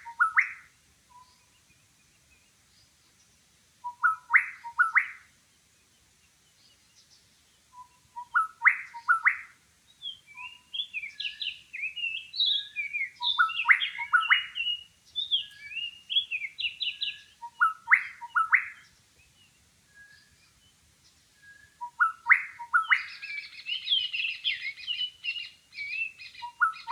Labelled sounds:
Gorgeous Bushshrike (Telophorus viridis)
- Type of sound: song